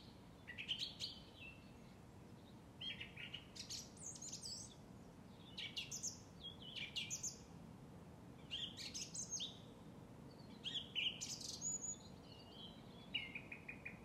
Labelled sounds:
Song Thrush (Turdus philomelos)
- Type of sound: song